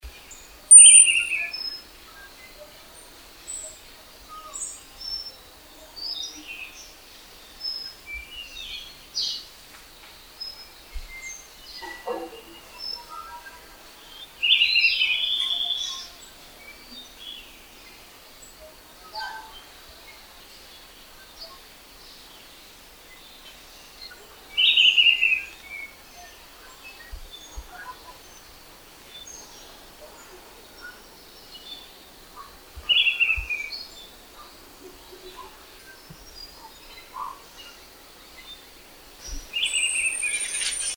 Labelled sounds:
Little Bronze Cuckoo (Chrysococcyx minutillus)
- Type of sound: song
- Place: Bipolo, Timor Barat, Indonesia
- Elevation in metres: 30
- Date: 2015-06-23 09:00